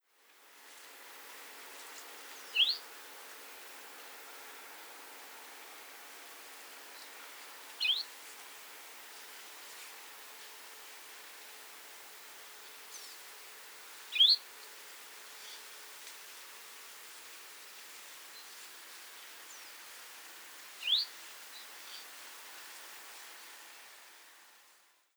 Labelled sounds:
Common Rosefinch (Carpodacus erythrinus)
- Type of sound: flight call
- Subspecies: erythrinus
- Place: Linnuse, Muhu, Saare maakond, Estonia
- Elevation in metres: 0
- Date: 2020-08-15 10:00
- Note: HPF, NR